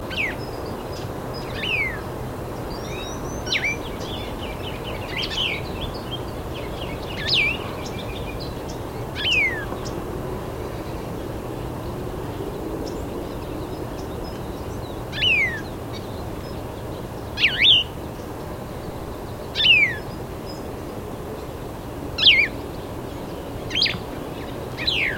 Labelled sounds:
Plumbeous Vireo (Vireo plumbeus)
- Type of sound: song
- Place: Castaic Lagoon park, Los Angeles County, California, United States
- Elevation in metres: 360
- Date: 2016-03-12 11:28
- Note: Recorded at a range of about 12 meters while the bird was moving above me in a pine. Equipment: Sony PCM-M10 recorder, Sennheiser ME62 microphone, and a Telinga 22 inch parabola. Modifications to the file: none